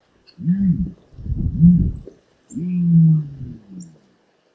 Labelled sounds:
Common Ostrich (Struthio camelus)
- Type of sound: call
- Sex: male
- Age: adult
- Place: Valley Mills, Bosque County, Texas, United States
- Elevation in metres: 200
- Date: 2019-10-09